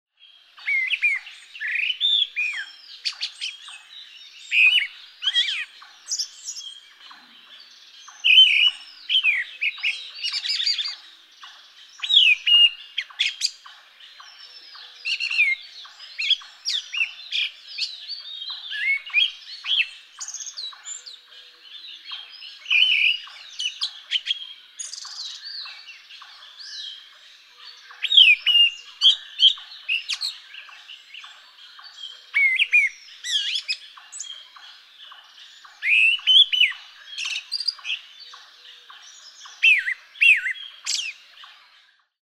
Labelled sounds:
Grey-winged Blackbird (Turdus boulboul)
- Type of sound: song
- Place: Sattal, Nainital, Uttarakhand, India
- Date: 2019-04-15 05:30